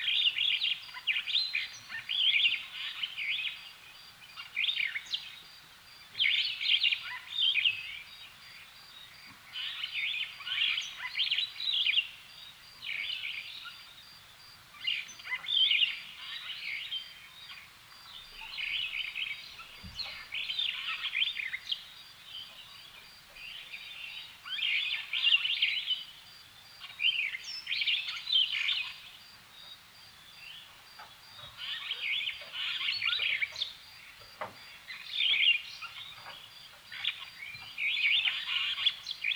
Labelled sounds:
Superb Starling (Lamprotornis superbus)
- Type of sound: call